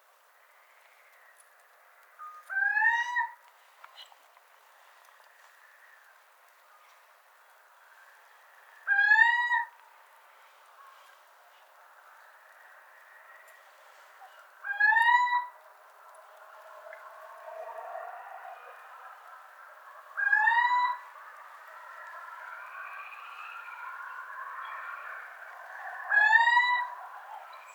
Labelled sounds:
Little Owl (Athene noctua)
- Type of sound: song